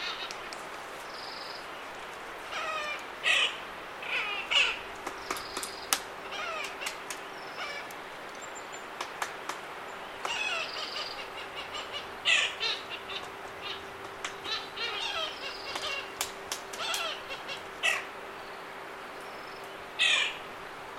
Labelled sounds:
Magellanic Woodpecker (Campephilus magellanicus)
- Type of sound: call